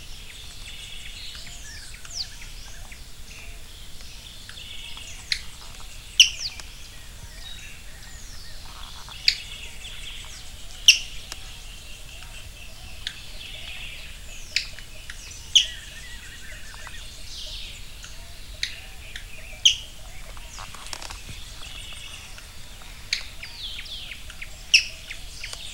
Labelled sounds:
Pearly-vented Tody-Tyrant (Hemitriccus margaritaceiventer)